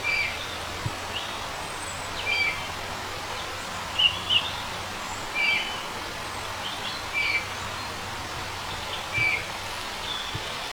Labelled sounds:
Eurasian Bullfinch (Pyrrhula pyrrhula)